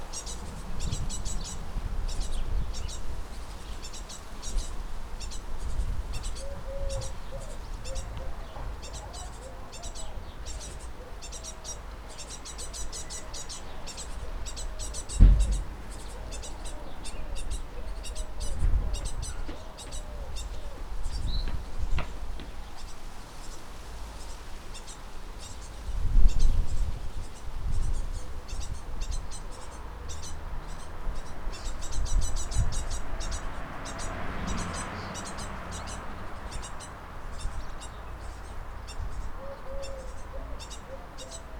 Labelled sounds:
Great Tit (Parus major)